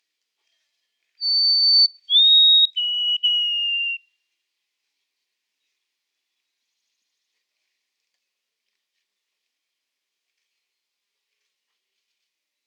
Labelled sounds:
White-throated Sparrow (Zonotrichia albicollis)
- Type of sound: song
- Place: Arrondissement de Saint-Claude (near Les Bouchoux), Jura, Bourgogne-Franche-Comté, France
- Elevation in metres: 900
- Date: 2022-06-04 14:00